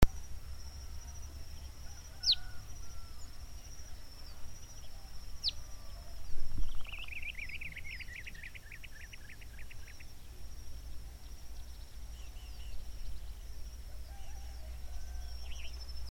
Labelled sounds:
Brown-crowned Tchagra (Tchagra australis)
- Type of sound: flight song
- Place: Bugisi, Shinyanga region, Tanzania
- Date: 2008-02-17
- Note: song in the background, but audible